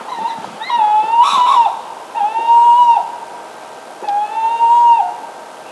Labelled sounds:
Tawny Owl (Strix aluco)
- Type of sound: call
- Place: Lesopark Shcholokovskiy Khutor (near Nizhnij Novgorod), Nizhny Novgorod Urban Okrug, Nizhegorodskaya oblast', Russian Federation
- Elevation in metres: 160
- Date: 2020-05-09 21:36
- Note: in deciduous forest at night